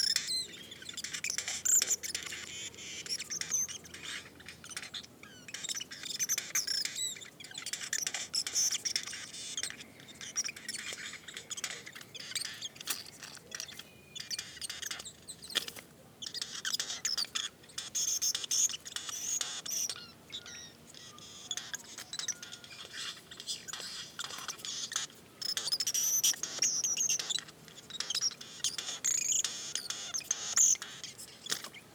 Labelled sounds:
Regent Bowerbird (Sericulus chrysocephalus)